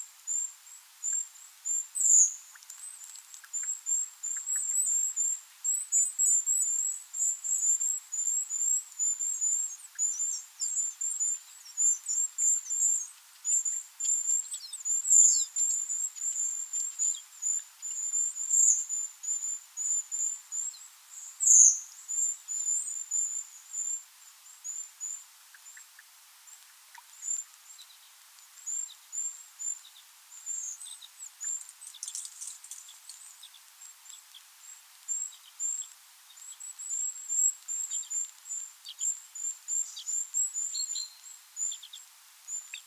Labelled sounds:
Eurasian Treecreeper (Certhia familiaris)
- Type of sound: call